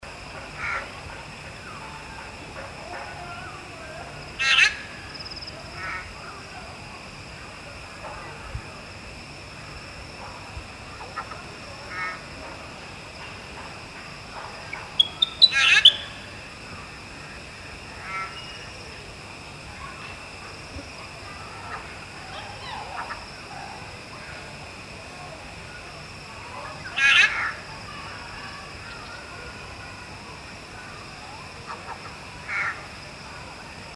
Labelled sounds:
Yellow-faced Myna (Mino dumontii)
- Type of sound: call
- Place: 'Bluff Inn Motel', mile 17 from Port Moresby on Sogeri road, Papua New Guinea
- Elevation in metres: 50
- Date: 2006-12-29 17:05
- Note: Ref.: NK (A 514-525)